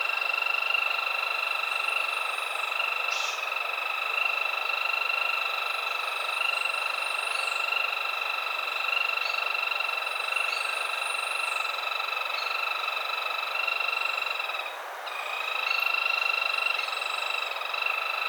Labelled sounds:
Spillmann's Tapaculo (Scytalopus spillmanni)
- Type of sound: song